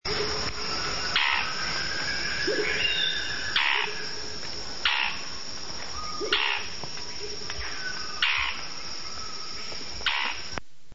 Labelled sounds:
Buff-throated Foliage-gleaner (Automolus ochrolaemus)
- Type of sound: song
- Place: Explorer's Inn, Tambopata, Peru